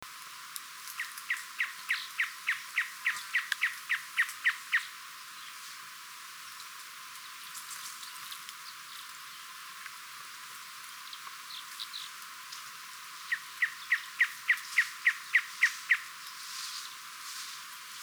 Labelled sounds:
Southern White-fringed Antwren (Formicivora grisea)
- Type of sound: call
- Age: adult
- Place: Nanuque, Nanuque, Minas Gerais, Brazil
- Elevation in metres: 110
- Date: 2019-09-22 06:00
- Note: FCF 2770